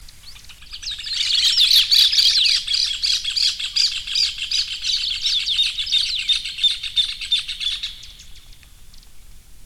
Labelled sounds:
Rufous Hornero (Furnarius rufus)
- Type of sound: song
- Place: Chapada dos Guimaraes, Mato Grosso, Brazil
- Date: 2005-07-20 07:00
- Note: ID certainty 100%. (Archiv. tape 371 side B track 32 seq. A)